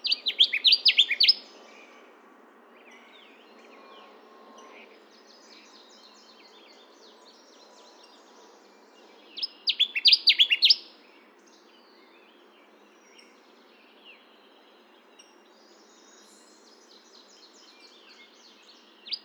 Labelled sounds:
Connecticut Warbler (Oporornis agilis)
- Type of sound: song